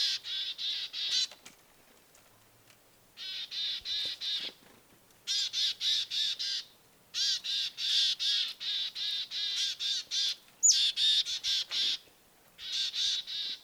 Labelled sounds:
Mountain Chickadee (Poecile gambeli)
- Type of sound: call